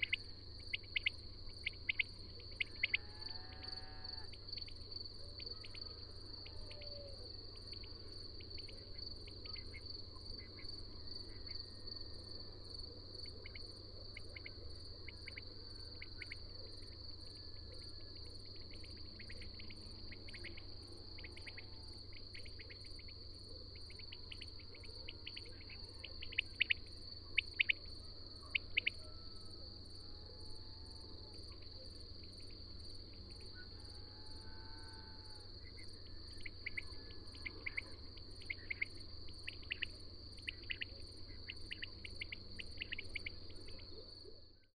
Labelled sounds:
Common Quail (Coturnix coturnix)
- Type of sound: song